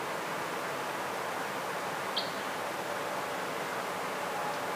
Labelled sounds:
Ortolan Bunting (Emberiza hortulana)
- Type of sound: nocturnal flight call, plik call
- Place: Montpellier, Hérault, Occitanie, France
- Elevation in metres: 40
- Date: 2024-05-04 02:32